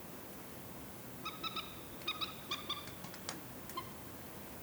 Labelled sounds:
Common Moorhen (Gallinula chloropus)
- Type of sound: nocturnal flight call
- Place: Arrondissement Brugge (near Brugge), West-Vlaanderen, Vlaams Gewest, Belgium
- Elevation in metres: 10
- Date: 2024-05-01 01:30